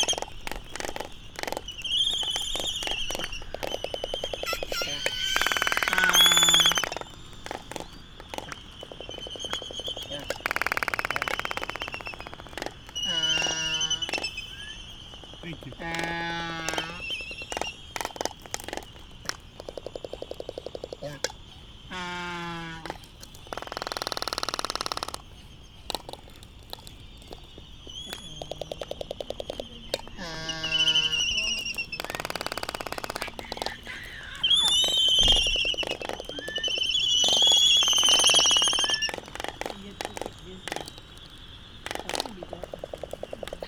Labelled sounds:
Laysan Albatross (Phoebastria immutabilis)
- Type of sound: call